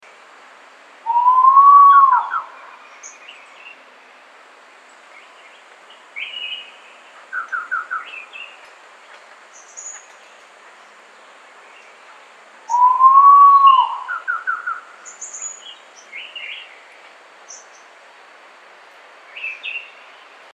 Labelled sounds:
Coral-billed Ground Cuckoo (Carpococcyx renauldi)
- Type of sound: song
- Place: Khao Yai National Park, Thailand
- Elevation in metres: 700
- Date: 2012-04-04